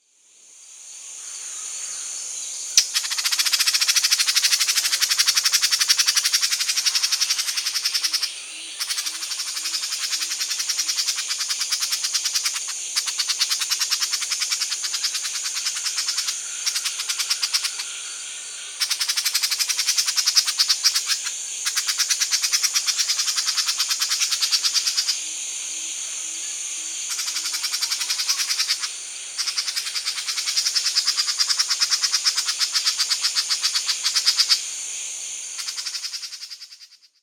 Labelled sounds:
Yellow-throated Scrubwren (Neosericornis citreogularis)
- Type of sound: alarm call
- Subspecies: cairnsi
- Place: Mt Lewis, Atherton Tableland, Qld, Australia
- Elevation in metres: 1000
- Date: 2017-01-24 06:30